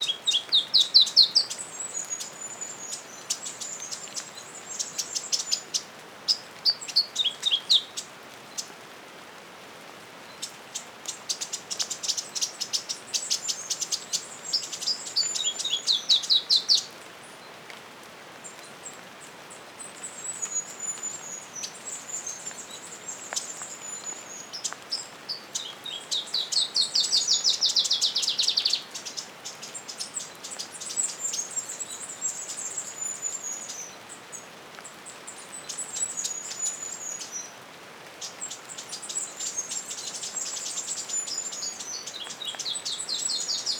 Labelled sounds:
Black-crested Warbler (Myiothlypis nigrocristata)
- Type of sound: song
- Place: La Calera, Cundinamarca, Colombia
- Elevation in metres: 3000
- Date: 2023-03-12 07:00